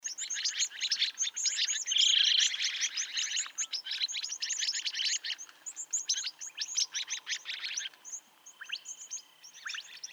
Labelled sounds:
Curve-billed Thrasher (Toxostoma curvirostre)
- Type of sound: call
- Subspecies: palmeri
- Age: adult
- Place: P Ranch Road, south of Safford, Graham County, Arizona, United States
- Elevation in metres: 1000
- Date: 2016-10-14 18:13
- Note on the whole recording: No 2 could be two territories, at least two birds, and until about 1:50, then No 3 until 2:50 to 4:30, then all close to same angle; very distant bird the last couple of minutes may be No 1 of earlier recording; second recording here, different birds from first, first recording is XC617251